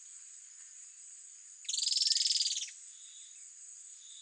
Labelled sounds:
Olivaceous Woodcreeper (Sittasomus griseicapillus)
- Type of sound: call
- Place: Sendero de Xocen, Mexico
- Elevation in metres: 30
- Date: 2016-08-12 16:00